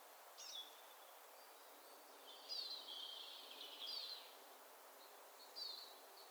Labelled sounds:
Eurasian Siskin (Spinus spinus)
- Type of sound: flight call
- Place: Albertacce, France
- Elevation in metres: 1200
- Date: 2023-06-28 11:00